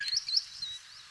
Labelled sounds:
Solitary Sandpiper (Tringa solitaria)
- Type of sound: alarm call
- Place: Güendulain, Rojas de Cuauhtémoc, Oaxaca, Mexico
- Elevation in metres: 1600
- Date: 2023-07-17 08:20